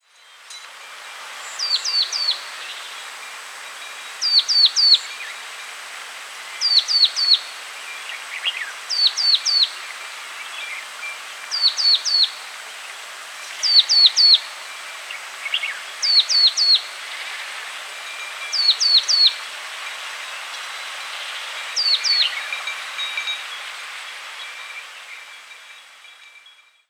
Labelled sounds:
Yellow-bellied Prinia (Prinia flaviventris)
- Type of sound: call
- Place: Kaeng Kon Kham, Amphoe Wiang Kaen, Chang Wat Chiang Rai, Thailand
- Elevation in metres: 340
- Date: 2023-05-05 18:20
- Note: Possible Rufescent Prinia in agricultural edge / scrub about 30m from Mekong. See XC783980 for similar call